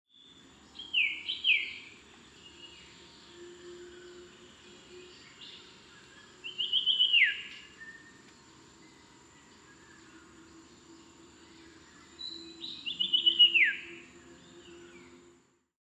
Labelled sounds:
Common Iora (Aegithina tiphia)
- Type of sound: song
- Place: Kuala Selangor, Selangor., Malaysia
- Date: 2014-06-08 10:00